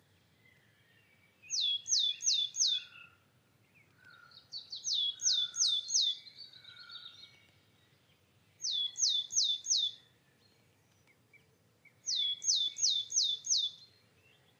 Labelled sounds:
Willow Tit (Poecile montanus)
- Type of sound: song
- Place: Oder-Spree (near Spreenhagen), Brandenburg, Germany
- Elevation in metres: 40
- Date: 2021-04-04 06:23